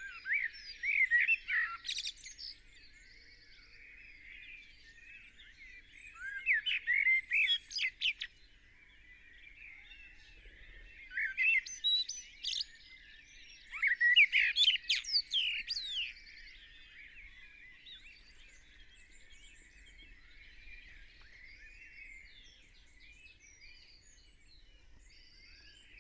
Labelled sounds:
Common Blackbird (Turdus merula)
- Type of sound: song